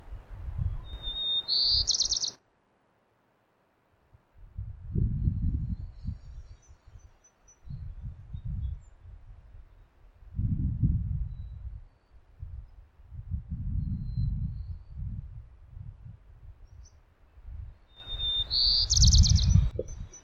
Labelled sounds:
White-crowned Sparrow (Zonotrichia leucophrys)
- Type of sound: song
- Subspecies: nuttalli
- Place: Half Moon Bay, San Mateo County, California, United States
- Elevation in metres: 10
- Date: 2016-06-26 08:30